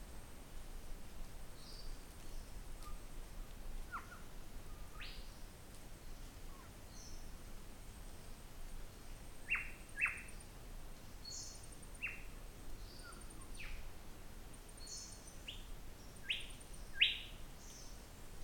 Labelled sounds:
Mangrove Golden Whistler (Pachycephala melanura)
- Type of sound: song
- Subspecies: dahli
- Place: Restorf Island, Kimbe Bay, New Britain, Papua New Guinea
- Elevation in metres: 0
- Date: 2015-04-17 08:30
- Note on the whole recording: Singing from thicket in understory of small limestone islet